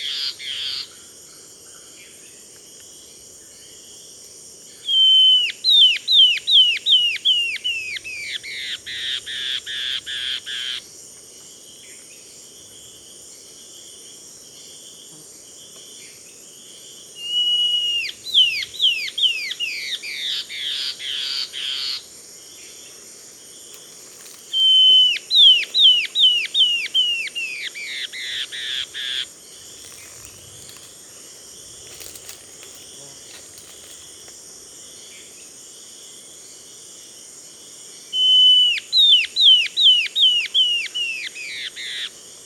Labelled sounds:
White-breasted Antbird (Rhegmatorhina hoffmannsi)
- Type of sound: song